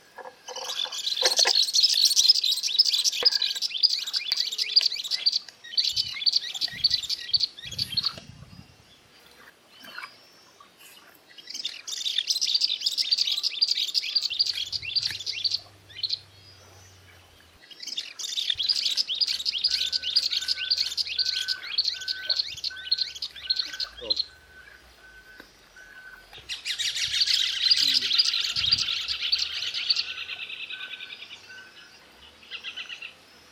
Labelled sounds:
Drab Water Tyrant (Ochthornis littoralis)
- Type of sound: duet, song
- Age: adult
- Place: Sinop, Ponte do rio Teles Pires, Mato Grosso, Brazil
- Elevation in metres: 320
- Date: 2022-09-21 15:51
- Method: in the hand